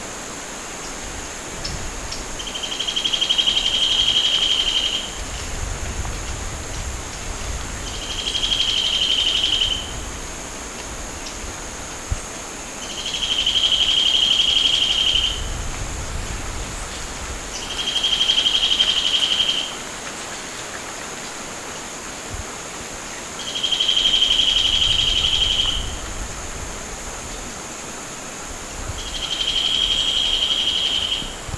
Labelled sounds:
Trilling Gnatwren (Ramphocaenus melanurus)
- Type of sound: song
- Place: Atta Canopy Walkway Lodge, Guyana
- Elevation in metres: 90
- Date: 2016-01-26 07:00